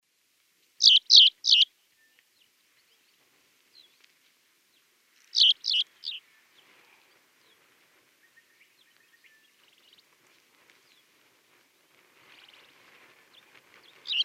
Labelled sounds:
Sickle-winged Chat (Emarginata sinuata)
- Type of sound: song
- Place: Akkerendam NR, Calvinia, Northern Cape, South Africa
- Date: 2017-09-22 10:00